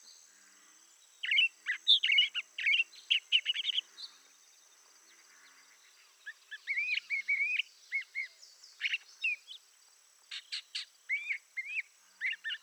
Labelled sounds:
Crissal Thrasher (Toxostoma crissale)